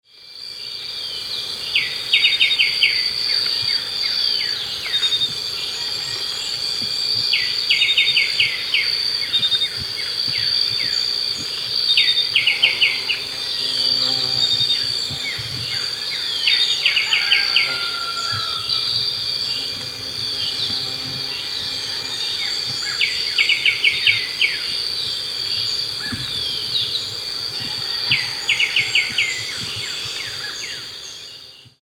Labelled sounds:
White-winged Becard (Pachyramphus polychopterus)
- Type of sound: song
- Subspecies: tenebrosus
- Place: Napo: 3 km NW Guagua Sumaco, Ecuador
- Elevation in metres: 1260
- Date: 1997-03-01 06:15